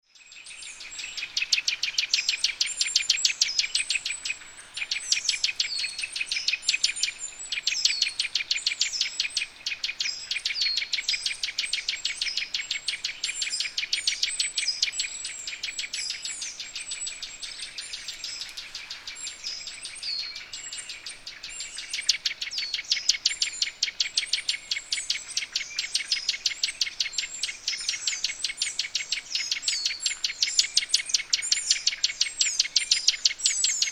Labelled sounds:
Eurasian Nuthatch (Sitta europaea)
- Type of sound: call
- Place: Road to Teplie Ozera, Irkutsk Oblast, Russian Federation
- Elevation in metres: 480
- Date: 2017-06-21 10:00